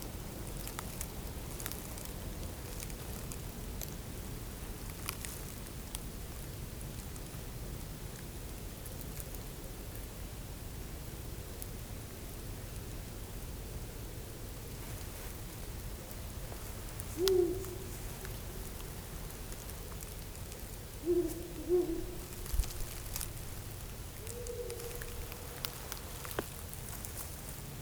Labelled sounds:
Ural Owl (Strix uralensis)
- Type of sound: song